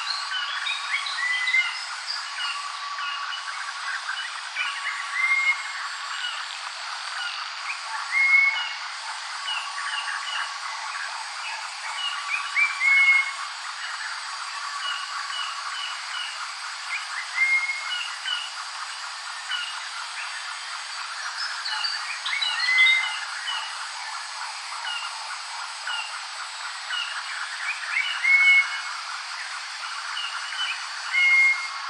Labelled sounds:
Tanzanian Illadopsis (Illadopsis distans)
- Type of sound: song